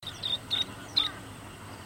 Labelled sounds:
Long-toed Stint (Calidris subminuta)
- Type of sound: call
- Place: Kin, Okinawa, Japan
- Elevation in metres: 10
- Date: 2014-08-30 07:00
- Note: 3 birds flushed from rice paddies